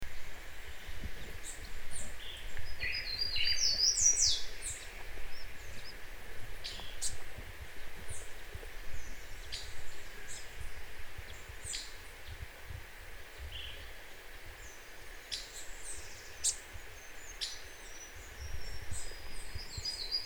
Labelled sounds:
Golden-crowned Warbler (Basileuterus culicivorus)
- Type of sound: song
- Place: Forestal Belga (Cruce Caballero), San Pedro, Misiones, Argentina
- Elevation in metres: 420
- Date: 2019-10-10 10:00
- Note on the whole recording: BLL513-57 "AVES ARGENTINAS/AOP Inventario Fauna"